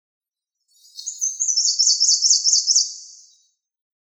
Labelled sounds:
Claudia's Leaf Warbler (Phylloscopus claudiae)
- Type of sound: song
- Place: Wawushan, Meishan, Sichuan, China
- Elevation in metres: 1200
- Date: 2019-06-07 08:00